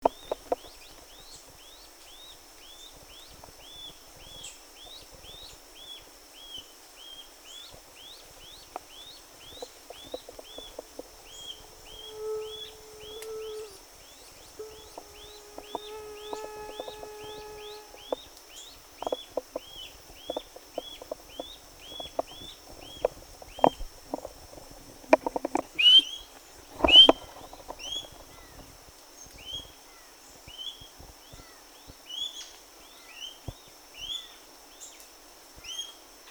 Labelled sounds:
Atlantic Royal Flycatcher (Onychorhynchus swainsoni)
- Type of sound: call, song
- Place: Monte Alegre, Telêmaco Borba, Paraná, Brazil
- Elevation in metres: 850
- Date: 2014-02-24 12:00
- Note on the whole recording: FCF0870 - Fonoteca Casa da Floresta